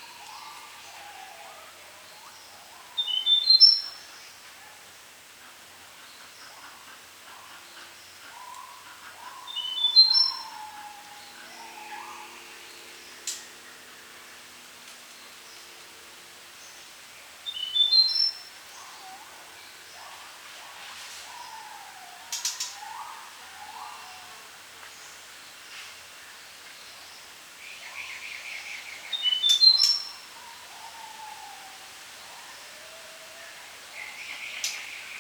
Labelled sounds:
Yellow-bellied Warbler (Abroscopus superciliaris)
- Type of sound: song